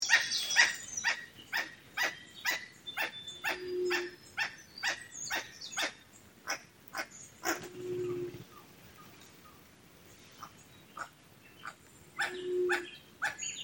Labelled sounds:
Emerald Toucanet (Aulacorhynchus prasinus)
- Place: Tapalapa, Tapalapa, Chiapas, Mexico
- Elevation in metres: 2200
- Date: 2023-04-15